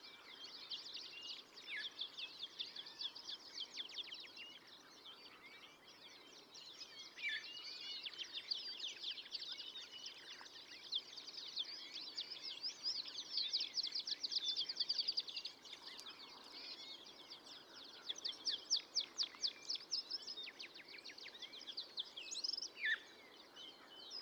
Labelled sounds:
Atlantic Canary (Serinus canaria)
- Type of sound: song